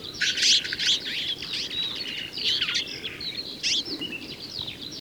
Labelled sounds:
Twite (Linaria flavirostris)
- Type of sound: flight call
- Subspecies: korejevi
- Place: unknown steppe lake, Kazakhstan
- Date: 2011-04-30